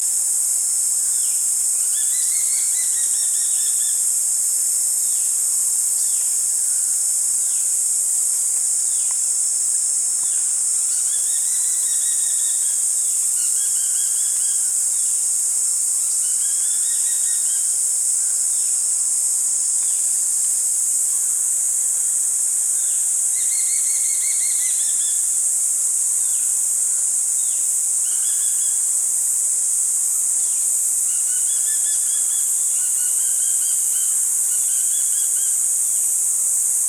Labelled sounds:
Lemon-spectacled Tanager (Chlorothraupis olivacea)
- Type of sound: call
- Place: Ecuador Playa de Oro, Esmeraldas Province, Ecuador
- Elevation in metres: 160
- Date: 2012-03-24 10:38